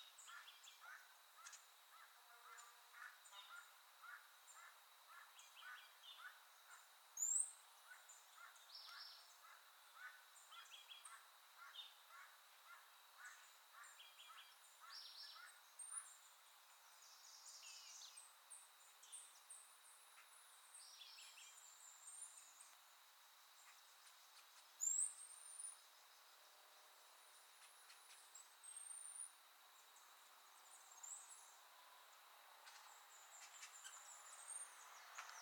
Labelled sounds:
Orange-breasted Fruiteater (Pipreola jucunda)
- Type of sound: call